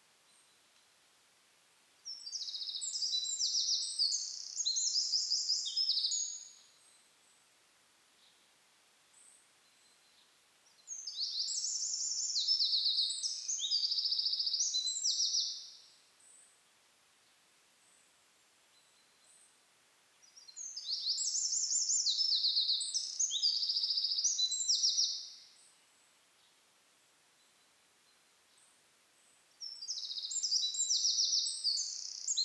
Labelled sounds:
Eurasian Wren (Troglodytes troglodytes)
- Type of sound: song